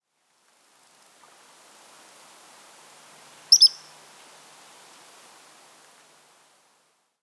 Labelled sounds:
Spotted Sandpiper (Actitis macularius)
- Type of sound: flight call
- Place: Talkeetna, Matanuska-Susitna, Alaska, United States
- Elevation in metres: 120
- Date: 2023-09-03 13:30